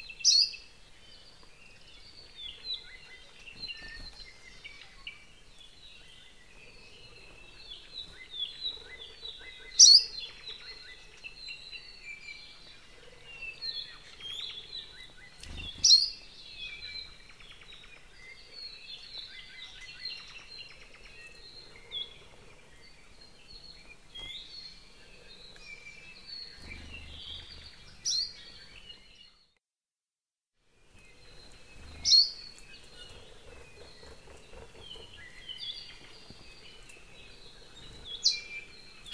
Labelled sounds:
Hawaii Creeper (Loxops mana)
- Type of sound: call